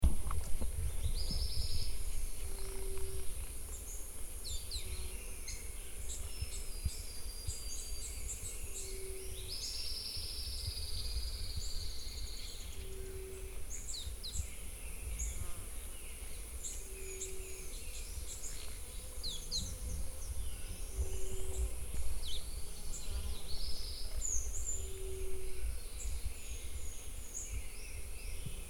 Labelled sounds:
Grey Elaenia (Myiopagis caniceps)
- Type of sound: song
- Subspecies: caniceps
- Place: Forestal Belga (Cruce Caballero), San Pedro, Misiones, Argentina
- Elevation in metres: 420
- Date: 2019-10-19 10:00
- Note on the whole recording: BLL534-01 "AVES ARGENTINAS/AOP Inventario Fauna"